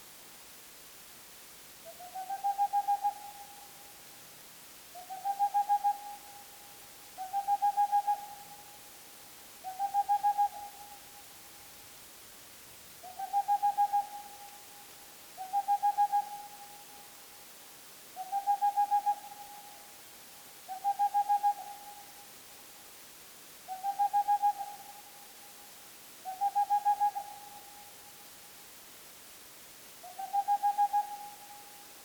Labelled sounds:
Boreal Owl (Aegolius funereus)
- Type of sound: song